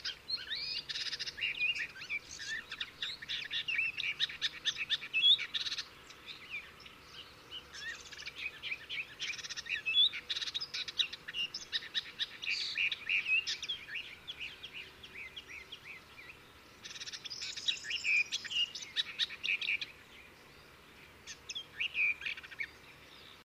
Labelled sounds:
Western Orphean Warbler (Curruca hortensis)
- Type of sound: song